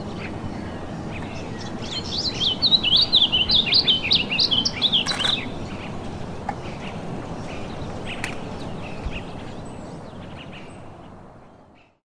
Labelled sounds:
Grey-crowned Yellowthroat (Geothlypis poliocephala)
- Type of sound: song